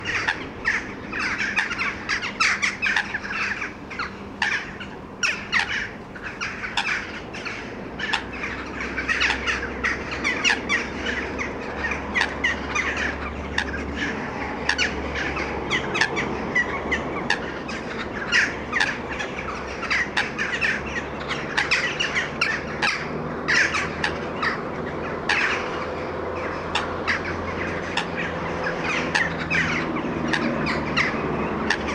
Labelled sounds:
Western Jackdaw (Coloeus monedula)
- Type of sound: call
- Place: Cork, Cork City, County Cork, Ireland
- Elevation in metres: 30
- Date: 2022-01-30 08:00
- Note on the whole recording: Calls from a large flock leaving a night roost. Birds was gathering in trees and calling before taking off in smaller groups